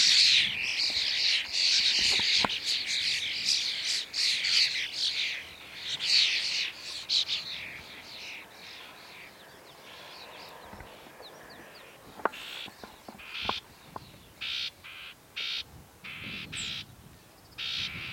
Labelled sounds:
Common Whitethroat (Curruca communis)
- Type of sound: alarm call